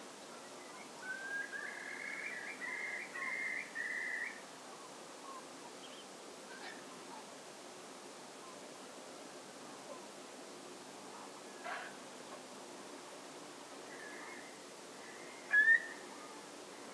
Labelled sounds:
Eurasian Curlew (Numenius arquata)
- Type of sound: alarm call, call, flight call, nocturnal flight call, song
- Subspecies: arquata
- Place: Knott End-on-Sea, Fylde, Lancashire, England, United Kingdom
- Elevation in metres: 0
- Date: 2019-11-29 01:00